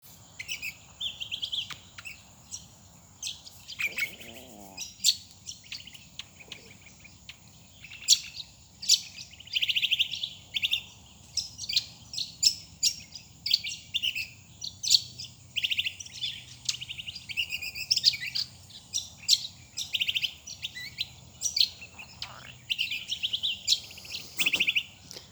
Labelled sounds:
Brown Honeyeater (Lichmera indistincta)
- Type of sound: dawn song
- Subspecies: indistincta
- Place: Nightcliff, Darwin Municipality, Northern Territory, Australia
- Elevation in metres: 10
- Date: 2024-05-01 06:09